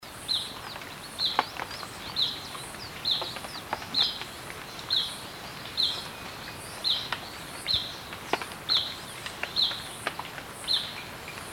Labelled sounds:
Orange-banded Flycatcher (Nephelomyias lintoni)
- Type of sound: dawn song
- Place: Zamora-Chinchipe: camp on Ventanilla-Christopher Parson trail, Reserva Tapichalaca, Ecuador
- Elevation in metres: 2650
- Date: 2005-09-02 06:30